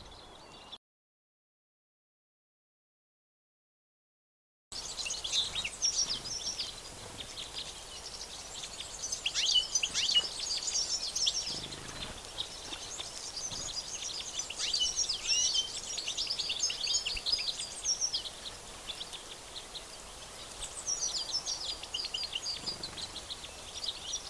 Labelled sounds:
European Goldfinch (Carduelis carduelis)